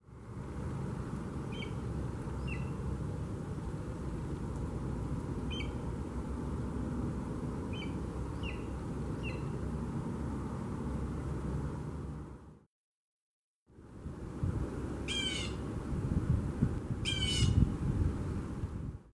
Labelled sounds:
Blue Jay (Cyanocitta cristata)
- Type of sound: call
- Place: Donut Bay, Wellington, Sumner County, Kansas, United States
- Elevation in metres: 360
- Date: 2019-02-15 13:20
- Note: I got two recordings of this bird, but decided to merge them since they only happened a couple seconds from each other. Was in open woodland area, making red-shouldered hawk and bald eagle sounds as well as the typical blue jay calls with another individual